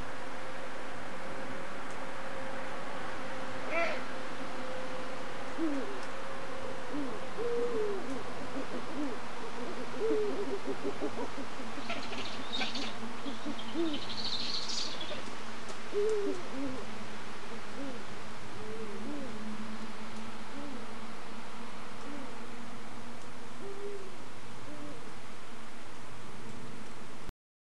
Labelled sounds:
Eurasian Eagle-Owl (Bubo bubo)